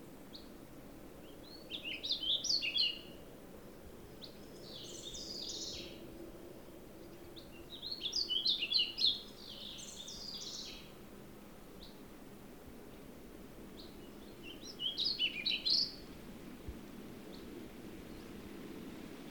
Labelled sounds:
American Dusky Flycatcher (Empidonax oberholseri)
- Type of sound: call